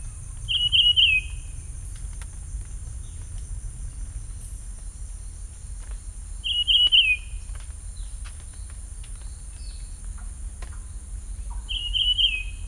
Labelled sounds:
White-breasted Wood Wren (Henicorhina leucosticta)
- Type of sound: song
- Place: Pipeline Road, Soberania National Park, Panama
- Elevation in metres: 70
- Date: 2017-06-01 07:35
- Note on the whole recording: Two types of songs here. The first starts at 0:00, and the second starts at 1:04. The low-frequency background noise is from a large ship in and/or train beside the Panama Canal, more than 4 km away. Recording taken near Rio Frijolito